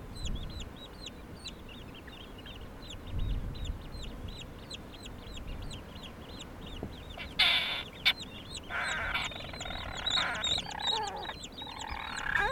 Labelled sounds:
European Storm Petrel (Hydrobates pelagicus)